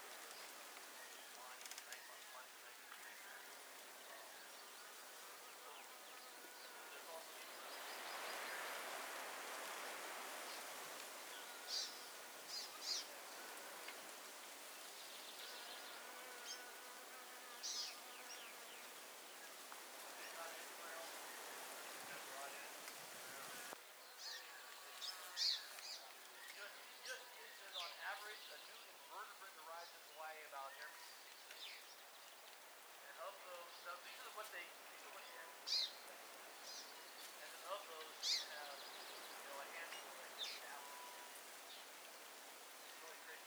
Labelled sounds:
Hawaii Elepaio (Chasiempis sandwichensis)